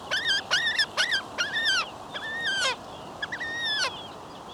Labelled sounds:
Horned Grebe (Podiceps auritus)
- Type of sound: alarm call, call
- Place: Northeastern Region, Iceland
- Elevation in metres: 40
- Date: 2018-07-27 10:00